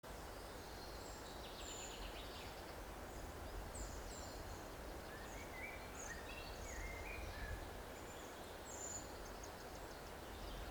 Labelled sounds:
Eurasian Treecreeper (Certhia familiaris)
- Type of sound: call
- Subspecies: caucasica
- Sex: male
- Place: Lerik, Ardabil Province, Azerbaijan
- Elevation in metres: 1100
- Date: 2019-04-05 13:30